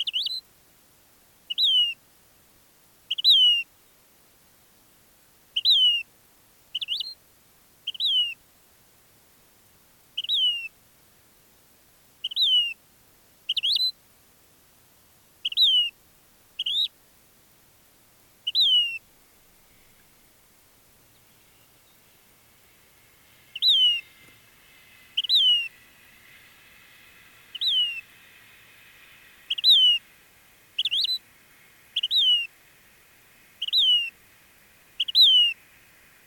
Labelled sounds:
Say's Phoebe (Sayornis saya)
- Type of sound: song